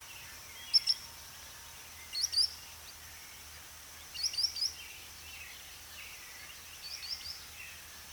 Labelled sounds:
Solitary Sandpiper (Tringa solitaria)
- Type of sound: flight call
- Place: Doutor Pedrinho, Santa Catarina, Brazil
- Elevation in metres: 500
- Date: 2015-12-17 09:26